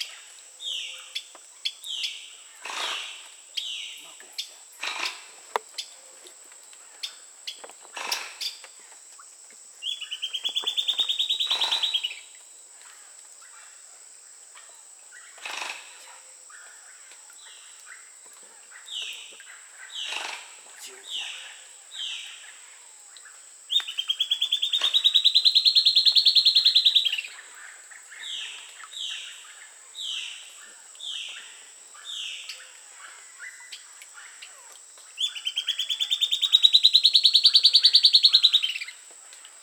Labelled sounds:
Silvered Antbird (Sclateria naevia)
- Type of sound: song